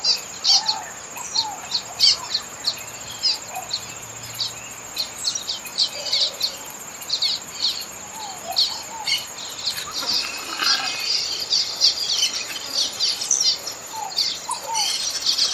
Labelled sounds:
Common Waxbill (Estrilda astrild)
- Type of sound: song
- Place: Setor Samambaia, mata seca, perto da UFG-Agronomia, Goiânia-Goiás, Brazil
- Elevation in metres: 750
- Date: 2019-04-03 8:56